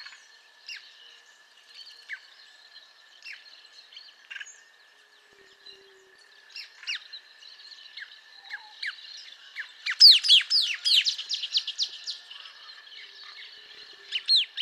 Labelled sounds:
Bolivian Blackbird (Oreopsar bolivianus)